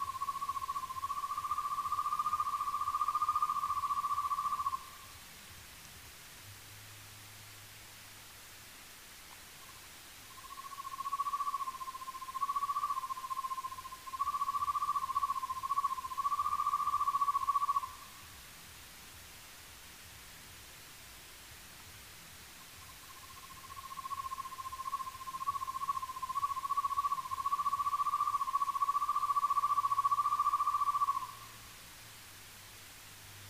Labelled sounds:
Buff-fronted Owl (Aegolius harrisii)
- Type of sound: song